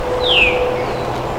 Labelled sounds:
Veery (Catharus fuscescens)
- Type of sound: call
- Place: Michigan, Waterloo SRA, United States
- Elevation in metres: 280
- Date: 2007-07-06